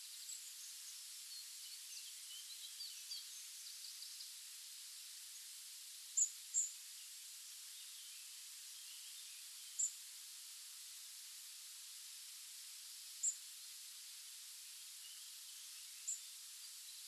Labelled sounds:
Eurasian Wren (Troglodytes troglodytes)
- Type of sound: begging call